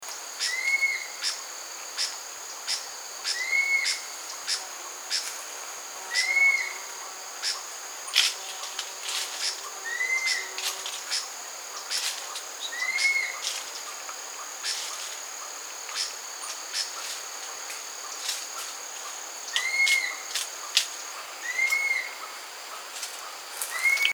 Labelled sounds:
Green-throated Mountaingem (Lampornis viridipallens)
- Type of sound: call
- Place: Quetzal Camp, El Triunfo, Chiapas, Mexico
- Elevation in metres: 2000
- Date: 2015-03-13 17:42
- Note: I saw this bird poorly - it was identified by our local guide. The vocalisation matches other recordings of this species reasonably well, and I saw this species subsequently in the same location